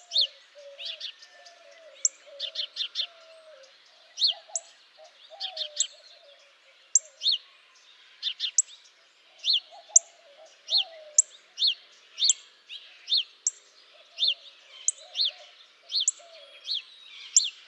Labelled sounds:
Northern Cardinal (Cardinalis cardinalis)